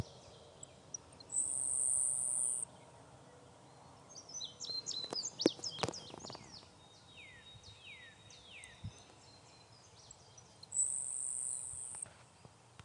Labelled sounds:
Grasshopper Sparrow (Ammodramus savannarum)
- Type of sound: song
- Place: Dawson, DeKalb County, Alabama, United States
- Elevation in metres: 360
- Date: 2015-05-28 09:30
- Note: Habitat primarily fallow field of mixed native and non-native grasses